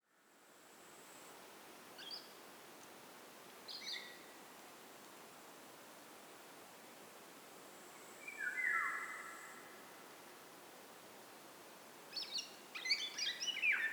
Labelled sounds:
Eurasian Golden Oriole (Oriolus oriolus)
- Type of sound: call, song, subsong
- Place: Białowieża Forest (near Stare Masiewo), Hajnówka County, Podlaskie Voivodeship, Poland
- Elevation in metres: 170
- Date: 2021-07-24 13:30
- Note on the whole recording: Probably adult male and juvenile learning to sing. Mixed forest, ME 66, Tascam DR-100 MK III